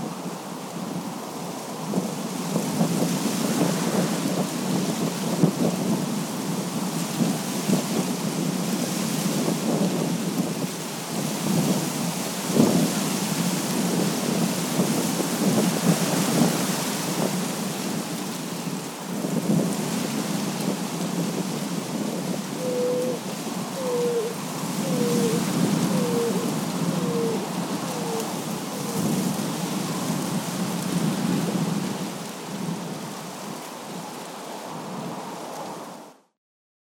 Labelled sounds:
Lesser Roadrunner (Geococcyx velox)
- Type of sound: song